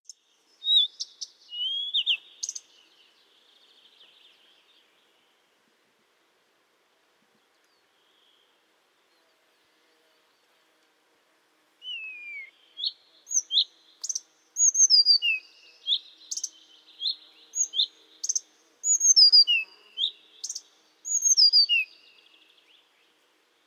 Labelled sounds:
Blyth's Reed Warbler (Acrocephalus dumetorum)
- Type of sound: song
- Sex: male
- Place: Lierne, Trøndelag, Norway
- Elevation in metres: 360
- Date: 2020-06-19 20:20